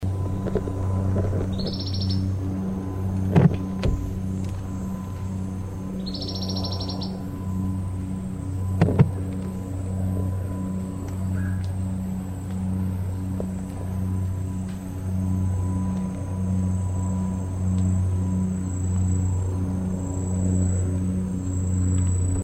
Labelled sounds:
Blue-crowned Manakin (Lepidothrix coronata)
- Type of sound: drumming, song
- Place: Colombia Bahía Solano, Choco, Colombia
- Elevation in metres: 20
- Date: 2012-11-22 08:30